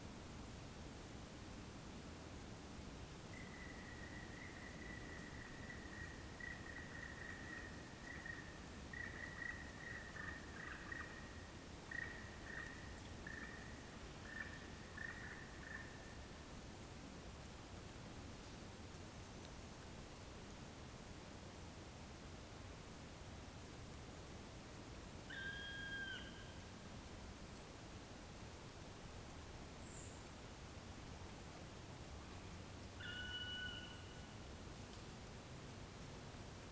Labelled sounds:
Black Woodpecker (Dryocopus martius)